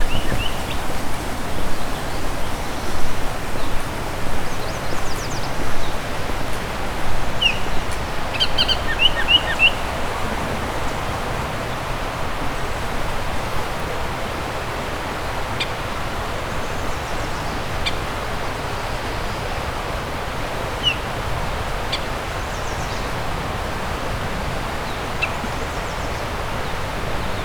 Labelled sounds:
Bullock's Oriole (Icterus bullockii)
- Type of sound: call, song
- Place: Missoula, Missoula County, Montana, United States
- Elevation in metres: 950
- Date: 2018-05-23 10:03
- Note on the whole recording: Sang a couple of times, then voiced a 1-element call many times. Along Grant Creek